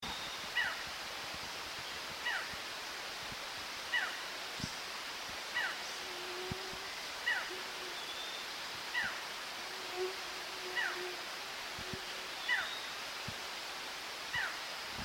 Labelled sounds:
Barred Forest Falcon (Micrastur ruficollis)
- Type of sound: song
- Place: El Gobiado., Nicaragua
- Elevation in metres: 1200
- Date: 2016-10-04 06:30